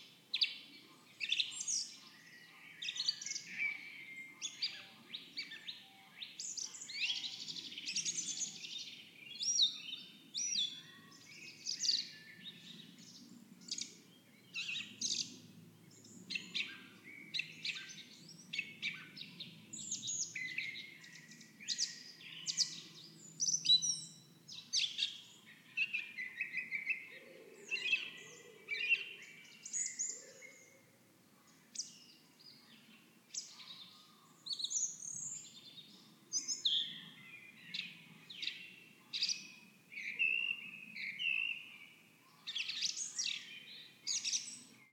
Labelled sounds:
Song Thrush (Turdus philomelos)
- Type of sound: song